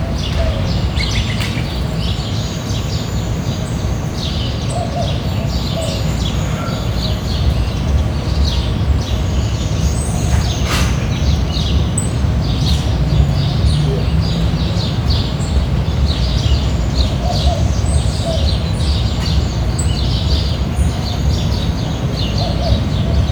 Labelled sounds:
White-winged Dove (Zenaida asiatica)
- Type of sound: song